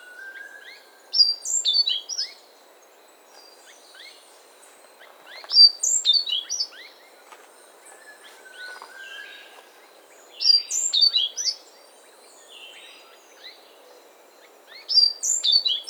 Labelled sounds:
Orange-billed Nightingale-Thrush (Catharus aurantiirostris)
- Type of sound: song
- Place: Ibagué, Tolima, Colombia
- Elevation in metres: 2100
- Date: 2020-07-22 09:00